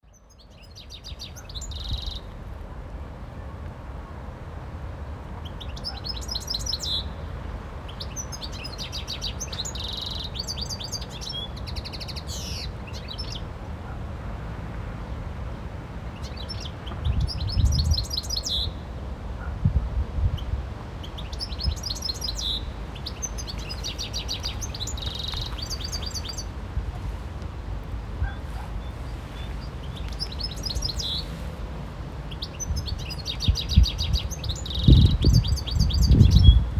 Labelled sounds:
European Goldfinch (Carduelis carduelis)
- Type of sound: song
- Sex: male
- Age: adult
- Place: Miska likarnia #6 (near Dnipropetrovs'k), Dnipropetrovs'ka oblast, Ukraine
- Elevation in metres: 80
- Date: 2021-05-09 15:00
- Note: • No serious changes, a little crop in the end + normalizing volume to boost it up a bit • Bird was singing in the tree's crown